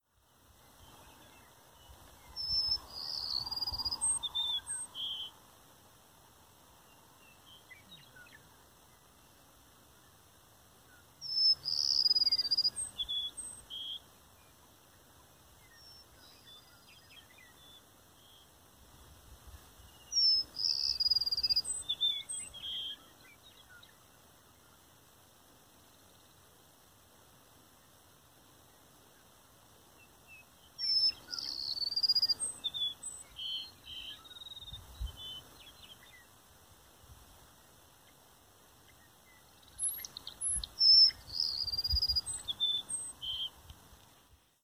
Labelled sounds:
Cassin's Sparrow (Peucaea cassinii)
- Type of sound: song
- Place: Hanover Road, Colorado Springs, El Paso County, Colorado, United States
- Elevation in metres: 1600
- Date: 2018-03-24 07:37